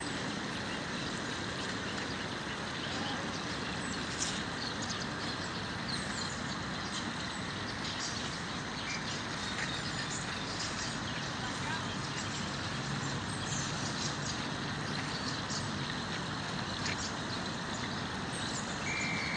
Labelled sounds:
Eurasian Reed Warbler (Acrocephalus scirpaceus)
- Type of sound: song
- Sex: male
- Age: adult
- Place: Kungsholmen, Stockholm Municipality, Stockholms län, Sweden
- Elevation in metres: 30
- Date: 2021-06-22 11:30
- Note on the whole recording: Recording has been shortened